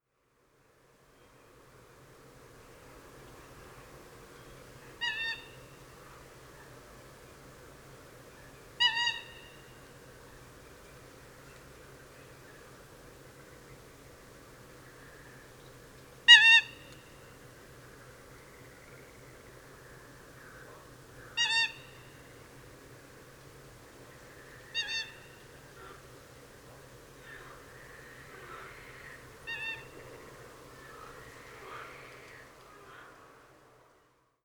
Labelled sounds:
Eurasian Coot (Fulica atra)
- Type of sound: nocturnal flight call
- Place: Bodegraven, Bodegraven-Reeuwijk, Zuid-Holland, Netherlands
- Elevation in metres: 0
- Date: 2023-05-25 01:26